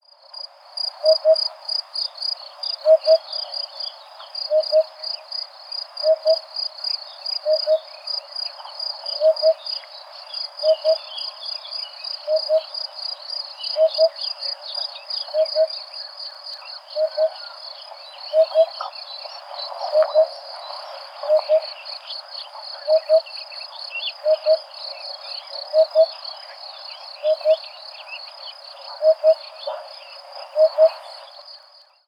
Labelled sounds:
Eurasian Hoopoe (Upupa epops)
- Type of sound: song
- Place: Tápióbicske, Nagykátai, Pest County, Hungary
- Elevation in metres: 130
- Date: 2013-05-11 11:32
- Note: Near a loess slope with shrubs and trees in a rural landscape